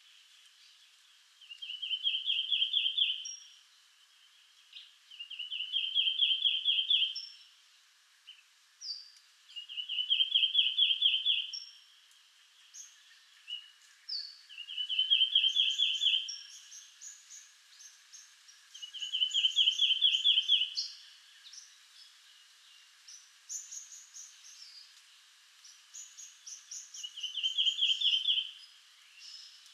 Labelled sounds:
Golden Vireo (Vireo hypochryseus)
- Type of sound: song